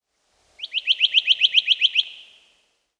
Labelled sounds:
Western Rock Nuthatch (Sitta neumayer)
- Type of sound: song
- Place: Olba, Silifke, Mersin, Turkey
- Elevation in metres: 1000
- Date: 2020-12-22 10:30
- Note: r-05 + pro-mini